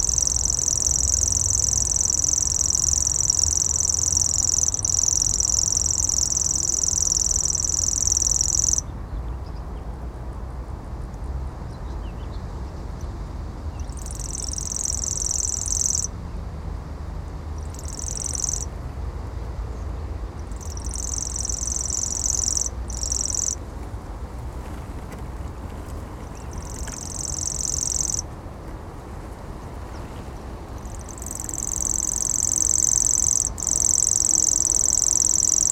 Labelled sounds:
Common Grasshopper Warbler (Locustella naevia)
- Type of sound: song